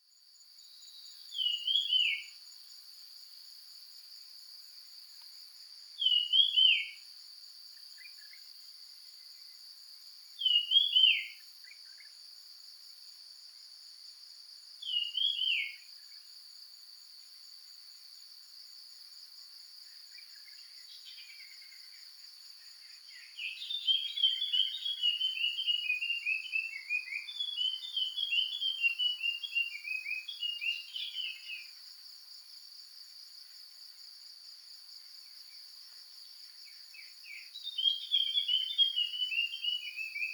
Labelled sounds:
Puff-throated Babbler (Pellorneum ruficeps)
- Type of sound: song
- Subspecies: oreum
- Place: Phou Phanang (Tun Wealth), Vientiane Prefecture, Laos
- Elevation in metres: 180
- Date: 2021-06-20 07:00
- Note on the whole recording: Short and long song types; same as XC658742